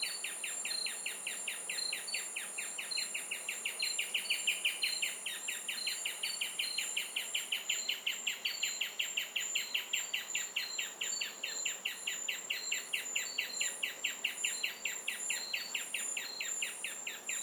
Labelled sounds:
Cocoa Woodcreeper (Xiphorhynchus susurrans)
- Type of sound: song